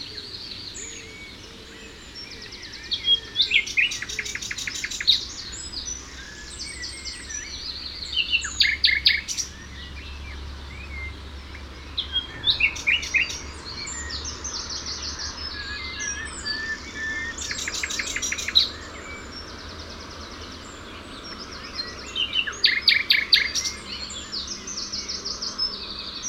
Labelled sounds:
Common Nightingale (Luscinia megarhynchos)
- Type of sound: song